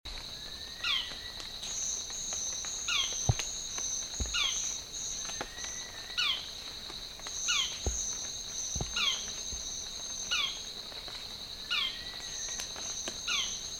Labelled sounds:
Saffron-crested Tyrant-Manakin (Neopelma chrysocephalum)